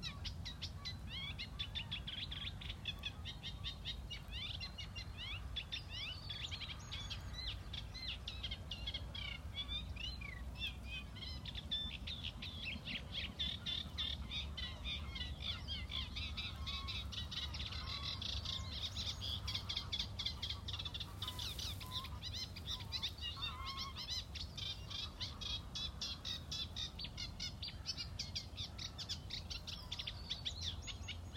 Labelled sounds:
Eurasian Reed Warbler (Acrocephalus scirpaceus)